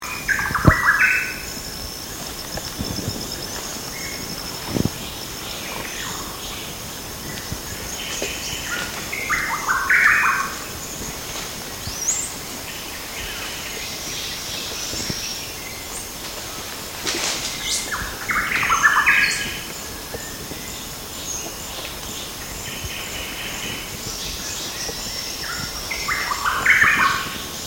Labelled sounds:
Eastern Nicator (Nicator gularis)
- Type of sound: song
- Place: Ukami Forest, Udzungwa Mts, Iringa Region, Tanzania
- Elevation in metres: 1100
- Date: 2003-01-24